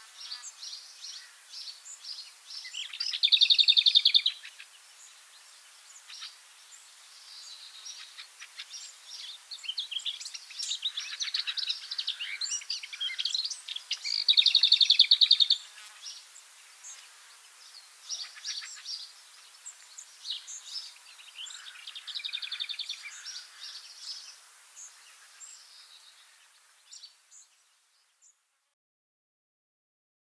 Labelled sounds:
Lesser Whitethroat (Curruca curruca)
- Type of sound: song